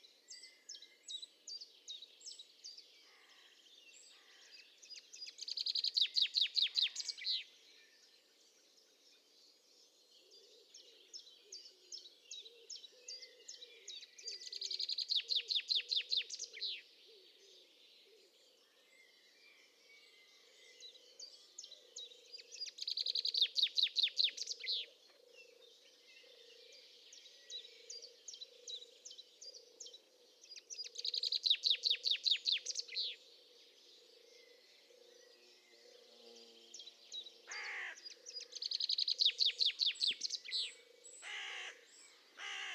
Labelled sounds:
Common Chaffinch (Fringilla coelebs)
- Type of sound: song